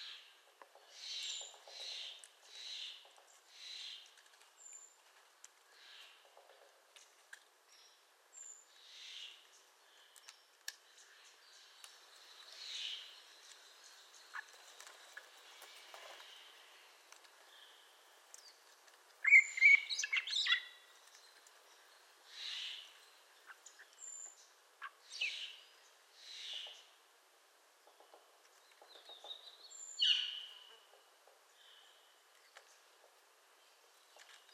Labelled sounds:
Steller's Jay (Cyanocitta stelleri)
- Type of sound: call